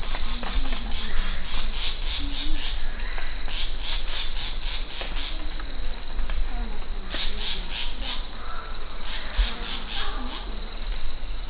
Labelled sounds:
Spot-winged Monarch (Symposiachrus guttula)
- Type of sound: call
- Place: Saidowai Guesthouse, Sewa Bay, Normanby Island, Milne Bay Province, Papua New Guinea
- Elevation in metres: 10
- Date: 2009-02-24